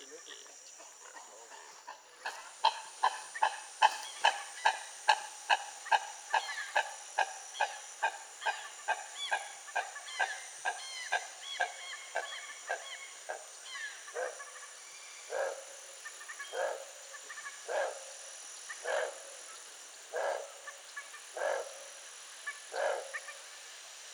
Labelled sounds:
Bare-throated Tiger Heron (Tigrisoma mexicanum)
- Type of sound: call, song
- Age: adult
- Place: El Arrozal, Hidalgotitlán Municipality, Veracruz, Mexico
- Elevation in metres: 10
- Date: 2021-01-21 11:00